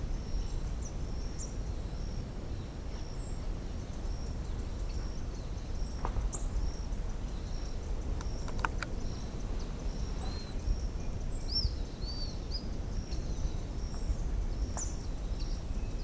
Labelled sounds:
Rufous-thighed Kite (Harpagus diodon)
- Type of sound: song